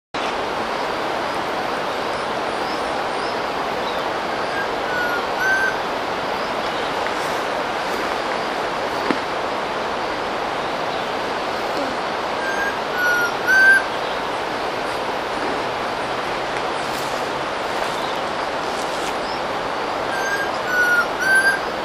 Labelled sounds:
Chestnut-crowned Antpitta (Grallaria ruficapilla)
- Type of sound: song
- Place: Baños de Agua Santa, Cantón Baños, Tungurahua, Ecuador
- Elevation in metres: 2401
- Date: 2016-04-25 8:51
- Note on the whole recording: Call is at the very beginning of the recording and very end 4/25.8:51am.lowpoint